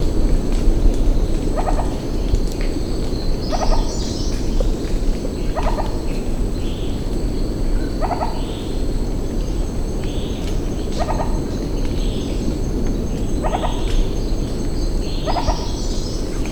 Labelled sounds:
Crested Coua (Coua cristata)
- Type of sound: call
- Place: Bobangira Forest, Madagascar
- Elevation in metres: 3
- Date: 2020-10-28 10:20